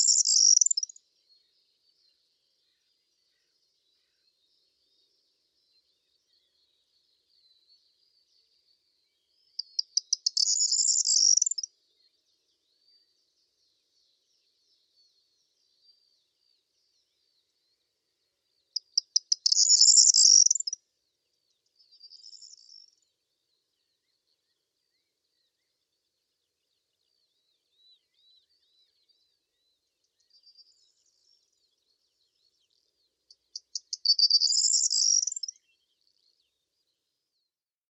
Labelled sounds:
Corn Bunting (Emberiza calandra)
- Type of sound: song